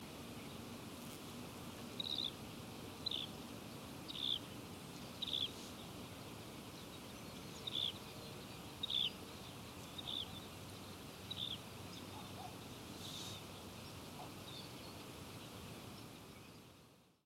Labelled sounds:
Dunlin (Calidris alpina)
- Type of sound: flight call
- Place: La Faute-sur-Mer, Vendée, Pays de la Loire, France
- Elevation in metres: 0
- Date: 2020-09-16 11:00